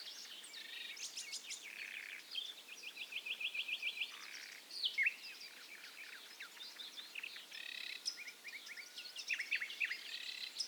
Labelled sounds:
Common Nightingale (Luscinia megarhynchos)
- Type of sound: song